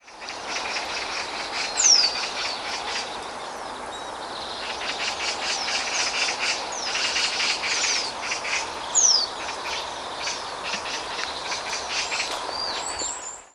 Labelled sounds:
Chinese Penduline Tit (Remiz consobrinus)
- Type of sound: call
- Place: Wolpyeong-dong area, West Daejeon, South Korea
- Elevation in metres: 50
- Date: 2014-05-04 11:30